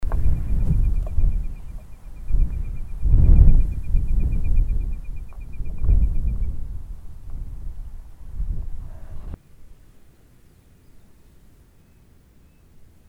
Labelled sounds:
Darwin's Nothura (Nothura darwinii)
- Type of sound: song
- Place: Estancia La Malvina, Santa Rosa, Capital, La Pampa, Argentina
- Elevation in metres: 130
- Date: 2011-11-12 14:30
- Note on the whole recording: RPB. With the Daniela Acevedo collaboration. The same individual